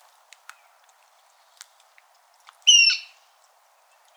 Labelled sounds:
Water Rail (Rallus aquaticus)
- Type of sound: call
- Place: Informationstavle (near Brabrand), Aarhus, Central Denmark Region, Denmark
- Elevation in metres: 6
- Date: 2024-03-25 10:19
- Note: Spectral De-Noise in RX - HPF 700 Hz - normalized -4 dB